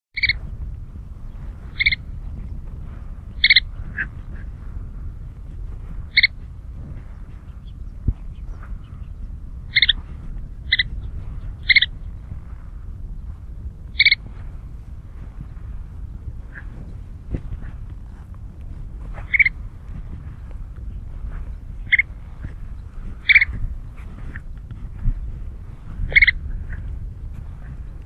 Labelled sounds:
White-faced Plover (Charadrius dealbatus)
- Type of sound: call
- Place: Fuzhou, Fujian, China
- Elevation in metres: 0
- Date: 2012-05-06